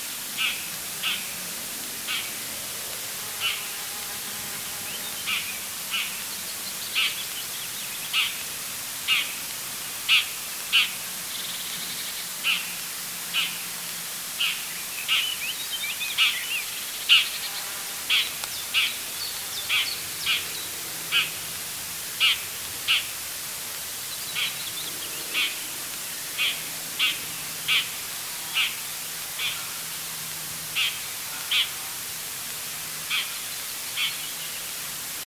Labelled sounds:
Red-backed Shrike (Lanius collurio)
- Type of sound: call